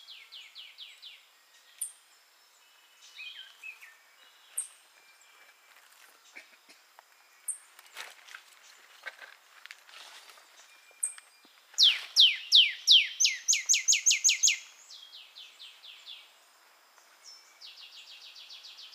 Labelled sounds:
Green-backed Sparrow (Arremonops chloronotus)